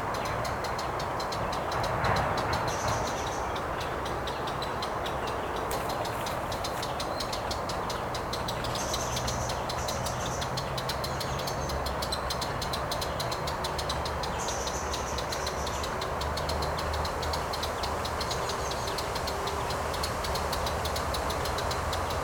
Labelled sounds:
Eurasian Wryneck (Jynx torquilla)
- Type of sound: alarm call